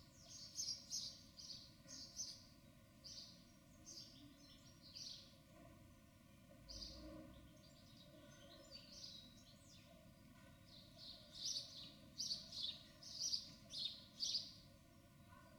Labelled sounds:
House Sparrow (Passer domesticus)